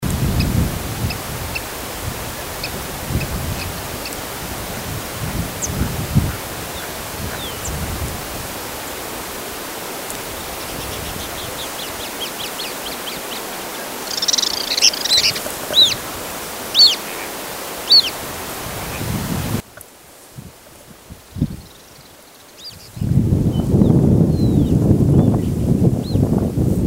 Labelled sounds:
Puna Miner (Geositta punensis)
- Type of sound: call
- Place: Abra Pampa, Jujuy, Argentina
- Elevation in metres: 2800
- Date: 2009-03-10
- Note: three birds doing contact calls then chasing each other around. Got a bit windy at the end